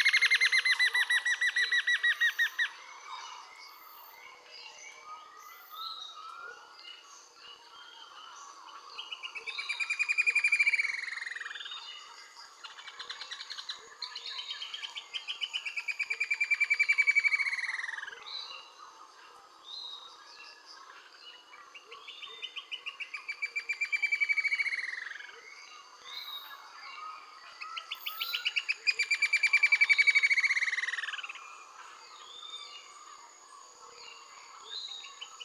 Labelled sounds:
Straight-billed Woodcreeper (Dendroplex picus)
- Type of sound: song